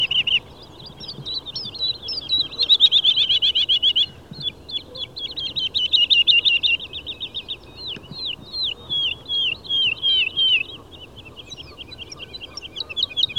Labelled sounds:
Woodlark (Lullula arborea)
- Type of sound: song
- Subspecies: arborea
- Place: Baarn, Baarn, Utrecht, Netherlands
- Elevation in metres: 10
- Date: 2021-03-06 09:10